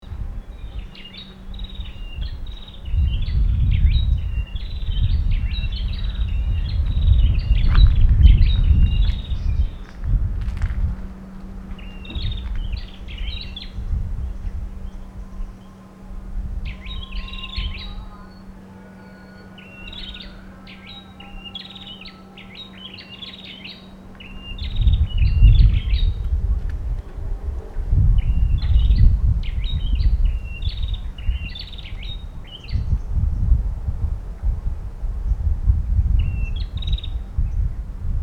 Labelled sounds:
Olive-backed Tailorbird (Orthotomus sepium)
- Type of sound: song
- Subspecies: sepium
- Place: Nusa Dua lagoon, Nusa Dua, Badung, Bali, Indonesia
- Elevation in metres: 10
- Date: 2013-10-10 17:30